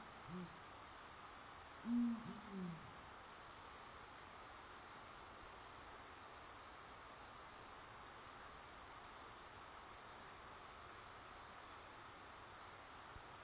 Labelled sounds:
Blakiston's Fish Owl (Bubo blakistoni)
- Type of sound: duet